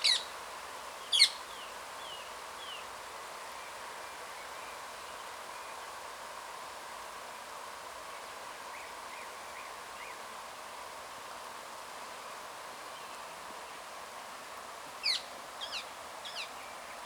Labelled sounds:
Rose-ringed Parakeet (Psittacula krameri)